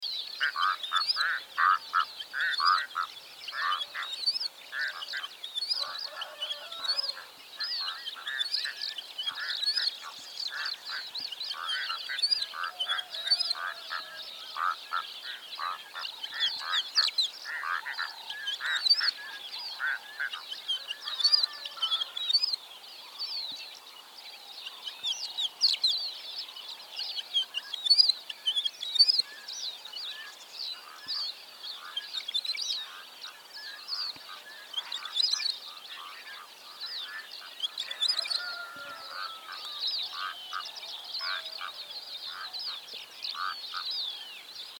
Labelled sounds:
Karoo Korhaan (Eupodotis vigorsii)
- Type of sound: song
- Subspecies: vigorsii
- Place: Aloe Canyons area, Swellendam Local Municipality, Overberg District Municipality, Western Cape, South Africa
- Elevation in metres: 90
- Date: 2019-11-18 05:03